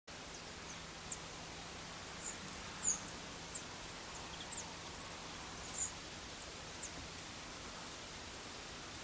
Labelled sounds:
Common Chiffchaff (Phylloscopus collybita)
- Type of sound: call
- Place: brazo del este, sevilla, andalucía, Spain
- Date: 2015-11-13
- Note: Llamada de cortejo en falso celo otoñal. La grabación fue realizada en un canal cubierto de tarays. había mucho viento y el sonido de las ramas molesta pero en general no llega a ser problemático. Este ecosistema consiste en una extensa región de cultivos de arroz con sus correspondientes canales de irrigación cubiertos de vegetación. Antaño mayormente las plantas que rodeaban dichas acequias eran eneas y carrizos, pero la desecación demasiado repetida del lugar junto con el sobrepastoreo están propiciando la aparición de tarays. Además quedan algunos restos de zonas peladas y algunos restos de manto de almajos